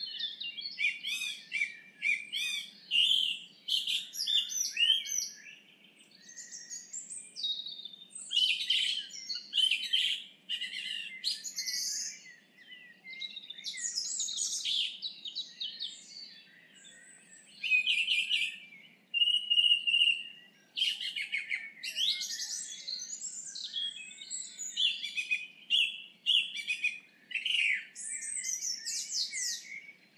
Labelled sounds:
Song Thrush (Turdus philomelos)
- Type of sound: song